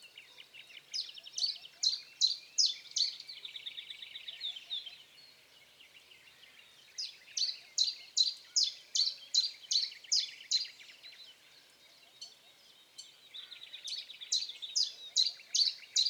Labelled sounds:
Common Chiffchaff (Phylloscopus collybita)
- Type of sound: song